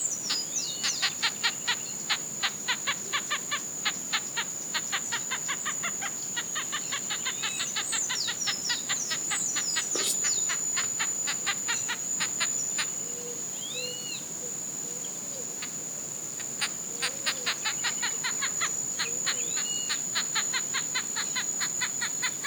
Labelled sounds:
Barred Antshrike (Thamnophilus doliatus)
- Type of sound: song
- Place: Parque Nacional de Ilha Grande, São Jorge do Patrocínio, Paraná., Brazil
- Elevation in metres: 380
- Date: 2021-11-01 11:00